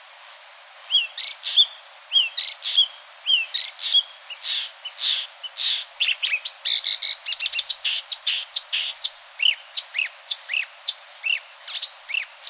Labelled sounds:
Marsh Warbler (Acrocephalus palustris)